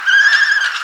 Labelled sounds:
Common Ostrich (Struthio camelus)
- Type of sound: call
- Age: juvenile
- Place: Valley Mills, Bosque County, Texas, United States
- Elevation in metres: 200
- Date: 2020-07-01 15:30
- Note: ~1 week ostrich in an indoor farm pen. Background noise has been reduced and vocalization has been normalized using Audacity. Data Associated with Chiappone et al., 2023